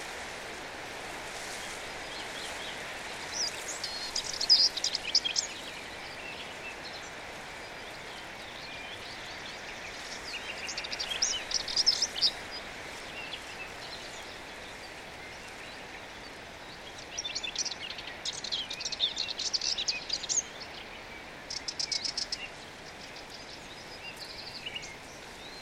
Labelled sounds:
Eastern Subalpine Warbler (Curruca cantillans)
- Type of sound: song